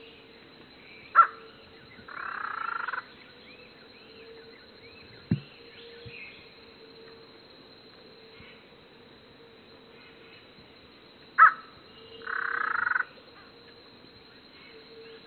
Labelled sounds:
Collared Antshrike (Thamnophilus bernardi)
- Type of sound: song
- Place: Quebrada Frejolillo - Piura, Peru
- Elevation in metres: 500
- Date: 2015-07-06 07:30